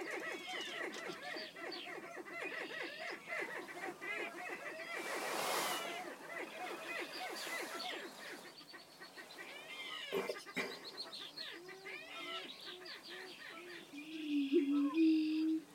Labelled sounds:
Greater Prairie Chicken (Tympanuchus cupido)
- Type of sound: song